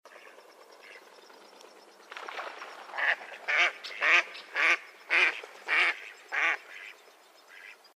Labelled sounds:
American Black Duck (Anas rubripes)
- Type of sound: call
- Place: Pedricktown, NJ, United States
- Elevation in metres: 0
- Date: 2009-02-09 08:00